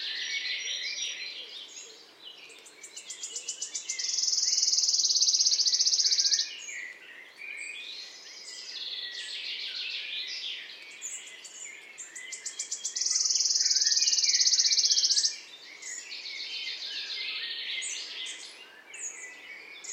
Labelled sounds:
Wood Warbler (Phylloscopus sibilatrix)
- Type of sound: song